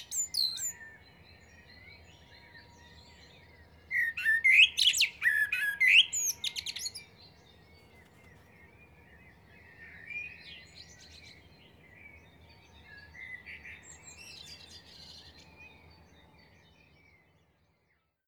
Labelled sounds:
Common Blackbird (Turdus merula)
- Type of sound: song